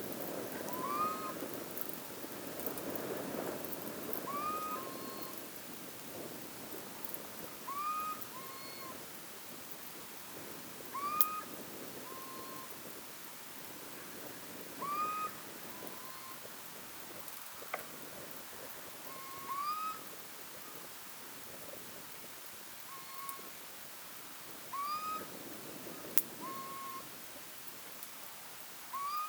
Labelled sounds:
Little Owl (Athene noctua)